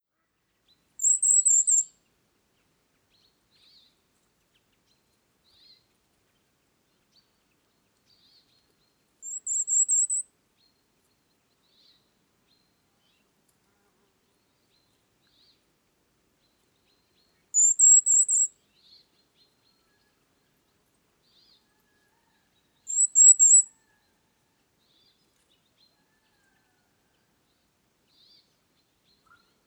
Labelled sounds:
Goldcrest (Regulus regulus)
- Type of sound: call
- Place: Sönnerstgrundet, Umeå, Västerbottens län, Sweden
- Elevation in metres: 0
- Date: 2021-08-30 05:00